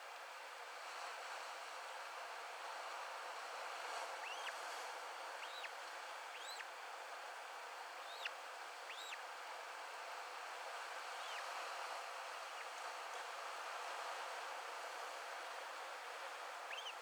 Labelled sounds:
Elliot's Storm Petrel (Oceanites gracilis)